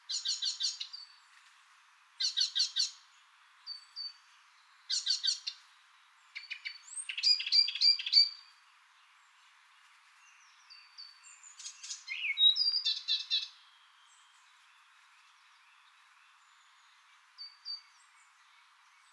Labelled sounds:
Icterine Warbler (Hippolais icterina)
- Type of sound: song
- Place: Berlin, Berlin, Germany
- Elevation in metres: 30
- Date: 2018-05-23 05:30